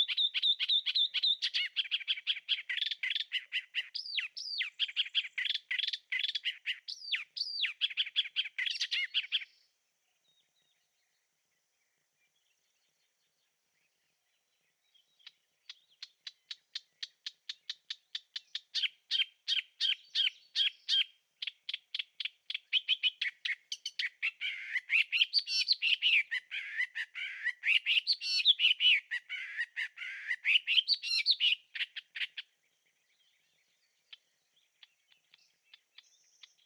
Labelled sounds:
Thick-billed Warbler (Arundinax aedon)
- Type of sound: song